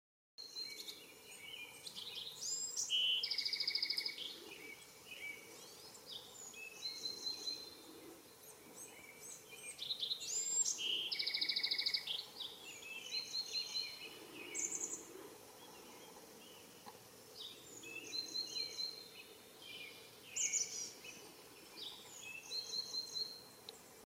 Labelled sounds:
Bewick's Wren (Thryomanes bewickii)
- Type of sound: song
- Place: Vancouver Island (near Victoria), Capital, British Columbia, Canada
- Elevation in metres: 30
- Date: 2021-05-09 06:30